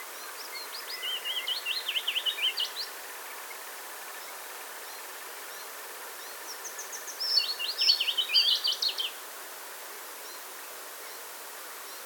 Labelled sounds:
Willow Warbler (Phylloscopus trochilus)
- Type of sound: song